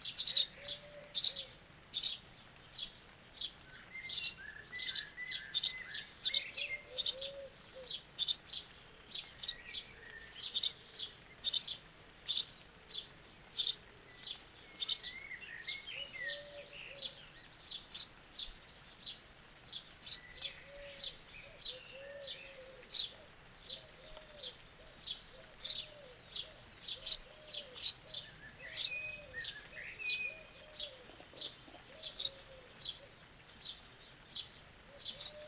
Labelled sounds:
Eurasian Tree Sparrow (Passer montanus)